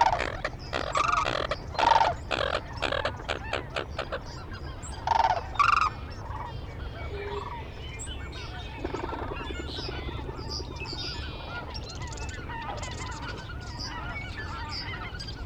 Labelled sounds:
Sandhill Crane (Antigone canadensis)
- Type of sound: flight call